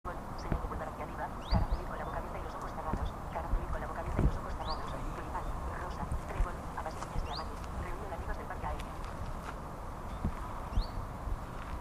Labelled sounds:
Common Chiffchaff (Phylloscopus collybita)
- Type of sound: call
- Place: parque del alamillo, sevilla, andalucía, Spain
- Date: 2014-10-25